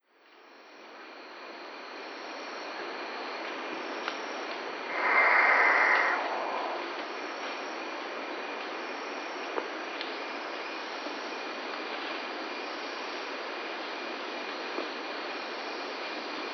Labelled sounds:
Capuchinbird (Perissocephalus tricolor)
- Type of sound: call
- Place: Presidente Figueiredo, Cachoeira da Onca RPPN, Amazonas, Brazil
- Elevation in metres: 110
- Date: 2019-03-29 10:47